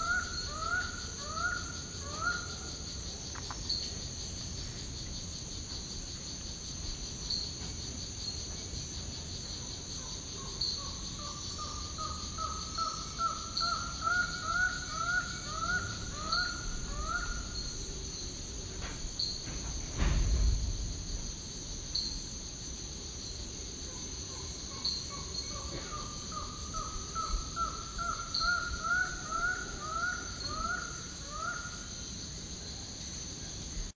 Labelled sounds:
Collared Forest Falcon (Micrastur semitorquatus)
- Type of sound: song